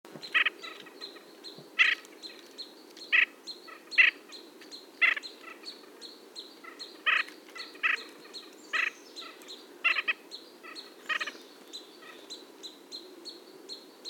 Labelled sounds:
White-breasted Nuthatch (Sitta carolinensis)
- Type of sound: call
- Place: San Miguel County, Colorado, United States
- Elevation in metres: 2400
- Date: 2006-09-03
- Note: Note differences in call between eastern and western US subspecies